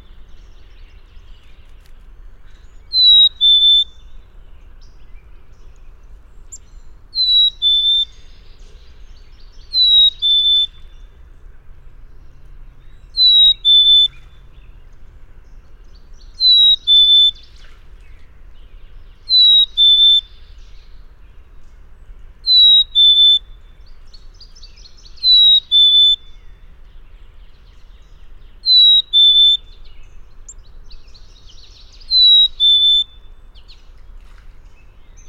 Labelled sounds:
Black-capped Chickadee (Poecile atricapillus)